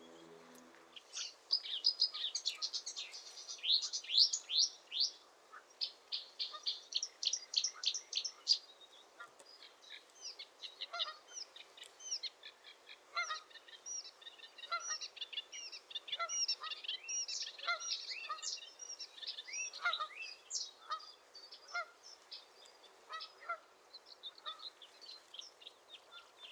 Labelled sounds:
Marsh Warbler (Acrocephalus palustris)
- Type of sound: song